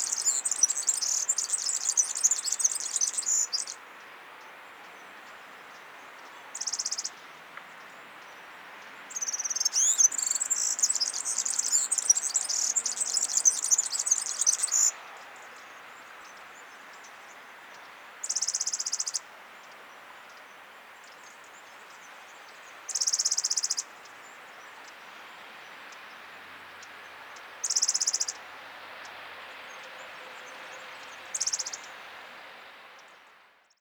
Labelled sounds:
European Serin (Serinus serinus)
- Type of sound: song